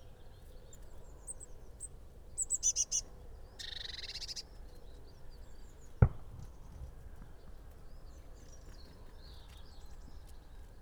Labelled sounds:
Eurasian Blue Tit (Cyanistes caeruleus)